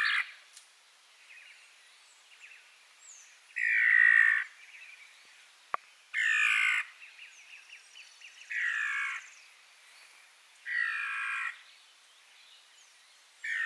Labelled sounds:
Giant Antshrike (Batara cinerea)
- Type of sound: call